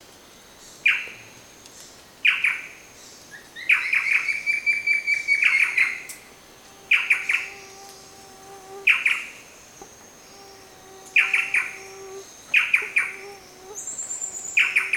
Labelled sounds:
Blue-backed Manakin (Chiroxiphia pareola)
- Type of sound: call
- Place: Main Ridge Forest, Trinidad & Tobago
- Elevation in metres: 500
- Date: 2013-05-07 11:00